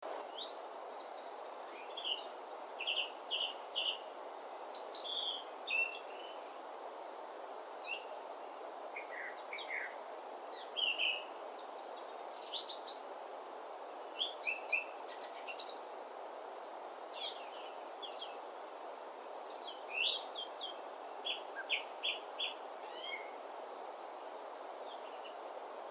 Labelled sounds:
Song Thrush (Turdus philomelos)
- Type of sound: song
- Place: Augsburg, Siebentischwald, east of past Behringer Hof, Germany
- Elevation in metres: 500
- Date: 2017-06-11 03:30
- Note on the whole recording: "in very early morning" -- in mixed forest...in close low bushes and low trees, with undergrowth -- sound was over 4 days long trapped at this place > habi{KNÖd-2}